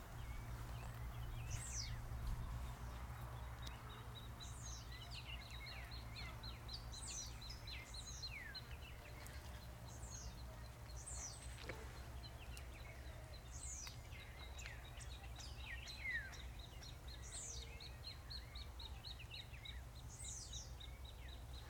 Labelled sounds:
Blue-black Grassquit (Volatinia jacarina)
- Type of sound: song
- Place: San Carlos, Córdoba, Colombia
- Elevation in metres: 10
- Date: 2016-05-09 13:05